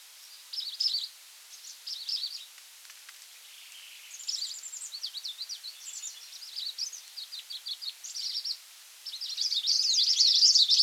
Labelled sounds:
Two-barred Warbler (Phylloscopus plumbeitarsus)